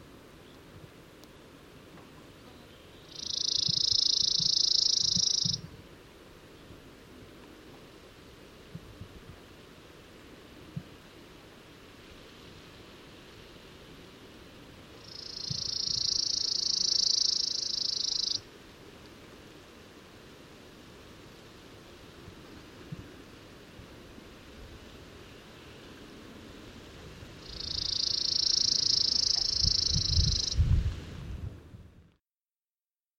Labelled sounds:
Chipping Sparrow (Spizella passerina)
- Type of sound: song